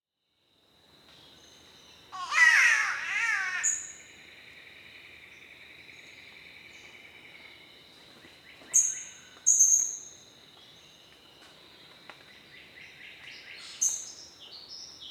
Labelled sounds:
Spotted Catbird (Ailuroedus maculosus)
- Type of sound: call, song
- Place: Wooroonooran, Tablelands Regional, Queensland, Australia
- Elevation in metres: 750
- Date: 2018-08-25 16:30